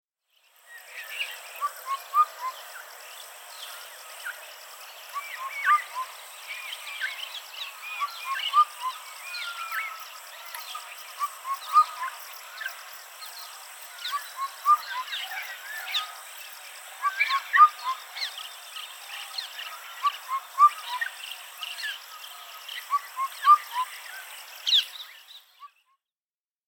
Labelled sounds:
Indian Cuckoo (Cuculus micropterus)
- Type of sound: song
- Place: Chitwan National Park, Nepal
- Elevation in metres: 200
- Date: 2012-04-10 16:00